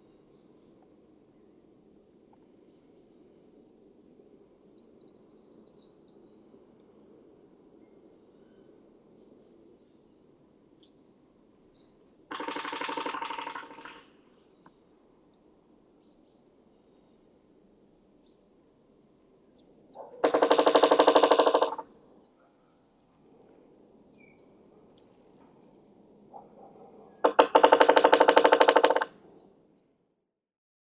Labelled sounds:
Eurasian Three-toed Woodpecker (Picoides tridactylus)
- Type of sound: drumming